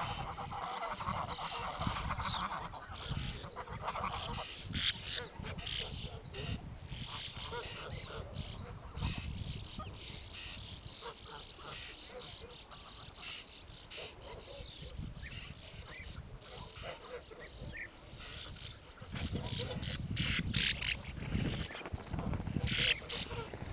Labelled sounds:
Sand Martin (Riparia riparia)
- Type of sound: flight call